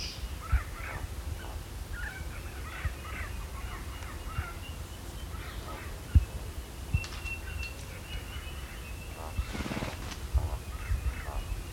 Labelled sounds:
White-throated Toucanet (Aulacorhynchus albivitta)
- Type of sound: song